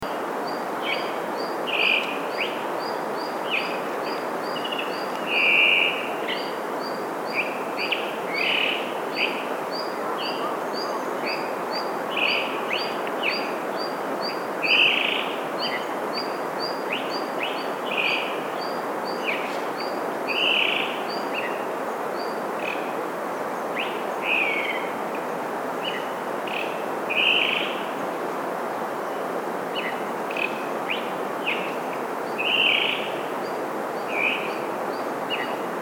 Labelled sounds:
Long-tailed Thrush (Zoothera dixoni)
- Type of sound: song
- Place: below Mengbishan, Sichuan, China
- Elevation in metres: 4100
- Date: 2013-06-01 12:10
- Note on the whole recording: Same bird as on XC161201, singing from the very top of a tall pine tree